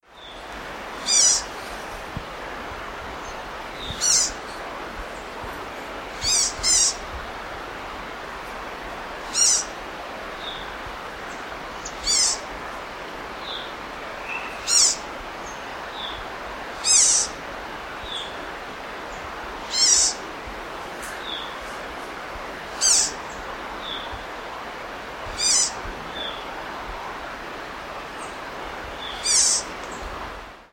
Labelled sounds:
Slaty Antwren (Myrmotherula schisticolor)
- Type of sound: song
- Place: Altamira Edo Barinas, Venezuela
- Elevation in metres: 750